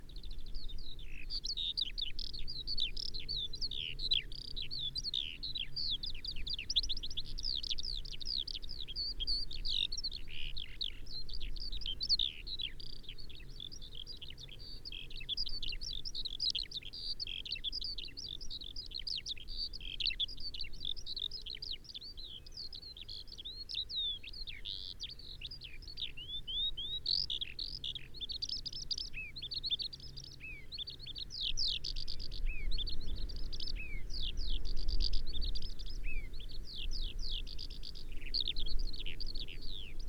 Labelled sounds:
Eurasian Skylark (Alauda arvensis)
- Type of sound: song
- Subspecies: arvensis
- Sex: male
- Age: adult
- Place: Ryedale District (near West Lutton), North Yorkshire, England, United Kingdom
- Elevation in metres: 120
- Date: 2019-06-30 07:03